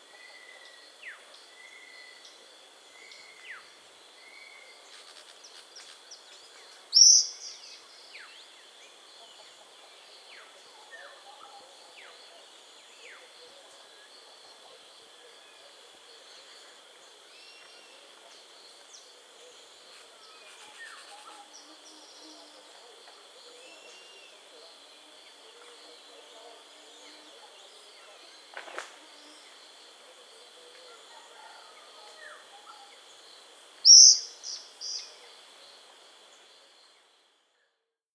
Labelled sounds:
Greenish Elaenia (Myiopagis viridicata)